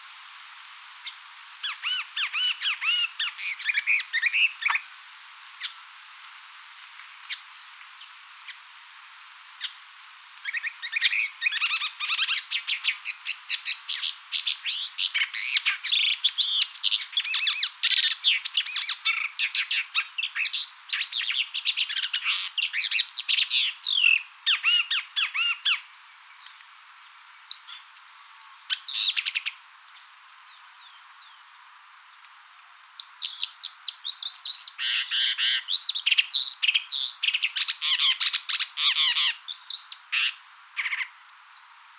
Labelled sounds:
White-banded Mockingbird (Mimus triurus)
- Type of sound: song